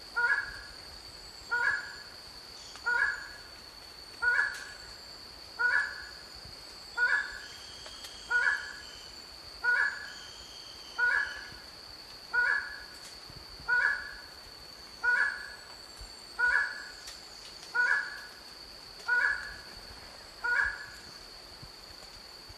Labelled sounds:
Highland Tinamou (Nothocercus bonapartei)
- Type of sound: song